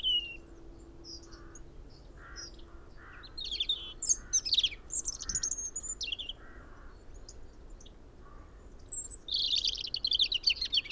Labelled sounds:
European Robin (Erithacus rubecula)